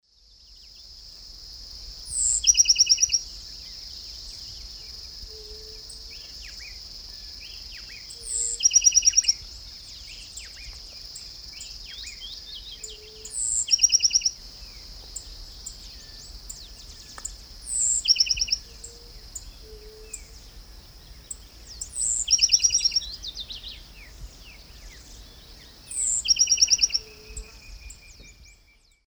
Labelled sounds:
Tumbes Sparrow (Rhynchospiza stolzmanni)
- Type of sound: song
- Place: Loja: 2 km SW Catamayo (La Toma), Ecuador
- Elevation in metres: 1530